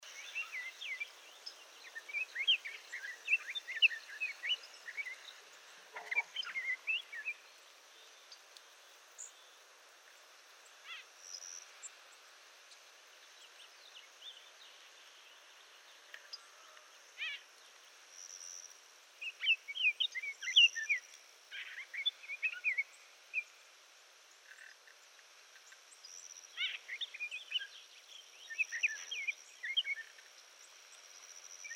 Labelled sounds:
Scott's Oriole (Icterus parisorum)
- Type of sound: subsong
- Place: San Simon Cienega, Cochise County, Arizona, United States
- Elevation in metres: 1100
- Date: 2014-09-06 07:55
- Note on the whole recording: a hatch year male (fairly large black chest patch with olive head), a migrant at this location, singing from an exposed perch high on dead limbs of a willow tree; two or three female-plumaged Bullock's Oriole flew in, but seemed to be largely or entirely silent; last call was by Scott's in flight at 2:26